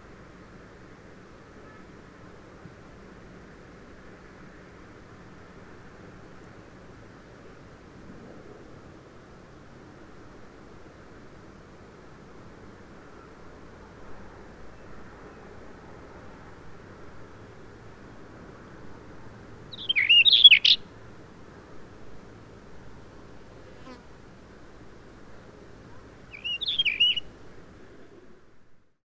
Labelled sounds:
Hume's Wheatear (Oenanthe albonigra)
- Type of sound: song